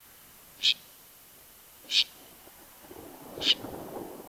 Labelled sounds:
Purple Heron (Ardea purpurea)
- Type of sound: flight call
- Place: Besh Barmag, Azerbaijan
- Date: 2011-09-05